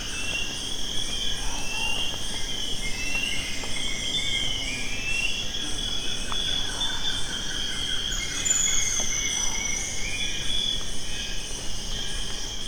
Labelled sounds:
Golden-crowned Spadebill (Platyrinchus coronatus)
- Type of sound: song